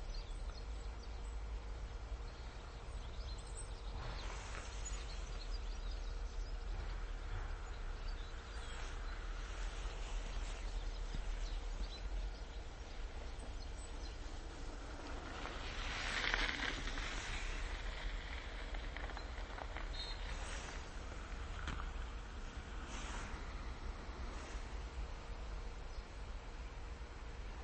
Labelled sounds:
Common Chaffinch (Fringilla coelebs)
- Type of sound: song